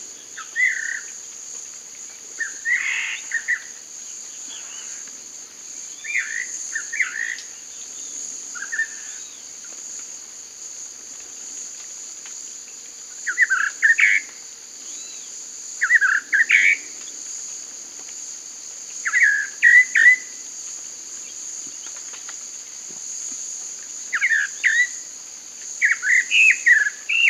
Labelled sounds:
Tropical Mockingbird (Mimus gilvus)
- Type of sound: song